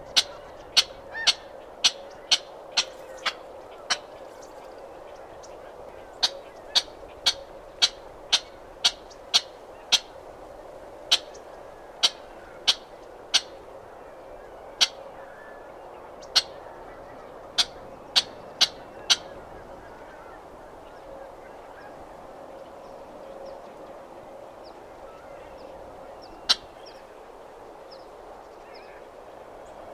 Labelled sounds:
Ridgway's Rail (Rallus obsoletus)
- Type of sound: call